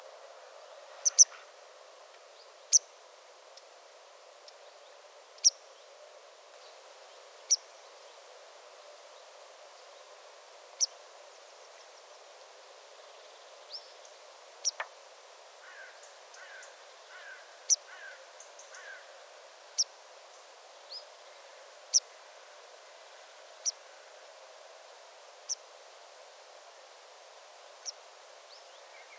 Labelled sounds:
Grey Wagtail (Motacilla cinerea)
- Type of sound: flight call
- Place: Forêt de Sénart (near Draveil), Essonne, Île-de-France, France
- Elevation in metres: 90
- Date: 2004-09-03 10:08